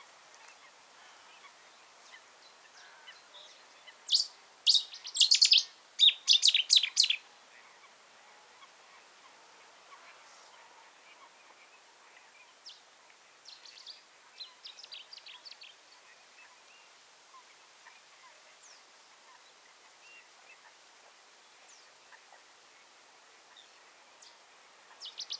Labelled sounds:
Cetti's Warbler (Cettia cetti)
- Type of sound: song
- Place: Arrondissement de Nîmes (near Le Cailar), Gard, Occitanie, France
- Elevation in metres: 0
- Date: 2024-03-02 09:00